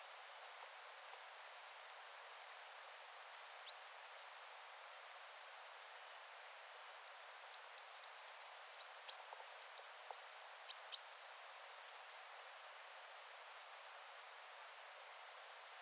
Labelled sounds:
Great Tit (Parus major)
- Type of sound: flight call
- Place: Gäfner Höhe, Laterns, Vorarlberg, Austria
- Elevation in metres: 1800
- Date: 2021-10-20 13:10
- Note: mountain pass, 1790m asl, "DayMig", small flock (with at least 1 Blue Tit) flying over